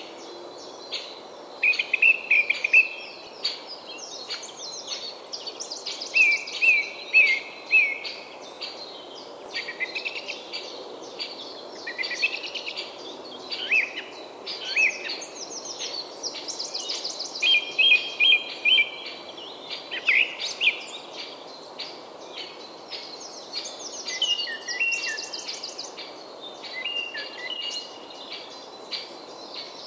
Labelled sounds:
Song Thrush (Turdus philomelos)
- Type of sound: song